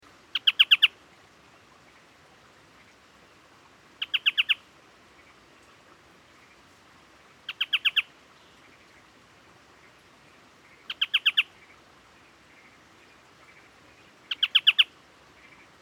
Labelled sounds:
Ochre-flanked Tapaculo (Eugralla paradoxa)
- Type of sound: song
- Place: Lago Huillinco, X Region, Chile
- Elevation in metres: 40
- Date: 2010-02-07 10:00
- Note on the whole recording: loud stream noise in the background